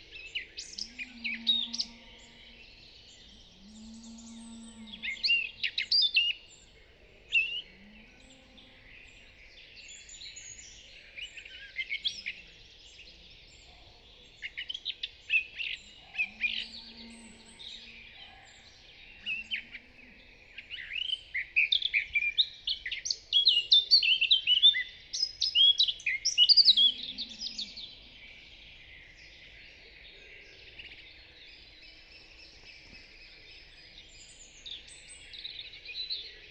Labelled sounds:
Eurasian Blackcap (Sylvia atricapilla)
- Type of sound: song